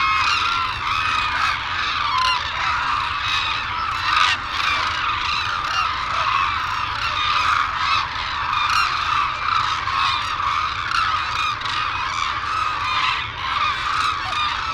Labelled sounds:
Hooded Crane (Grus monacha)